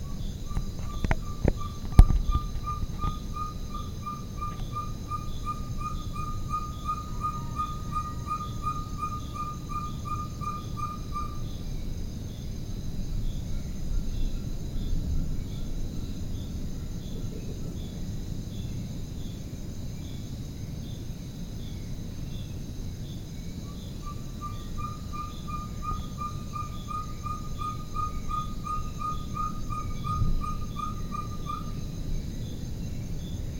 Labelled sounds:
Ferruginous Pygmy Owl (Glaucidium brasilianum)
- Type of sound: song
- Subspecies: ridgwayi
- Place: Cerro Lodge, Tarcoles, Puntarenas, Costa Rica
- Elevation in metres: 30
- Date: 2022-04-25 06:00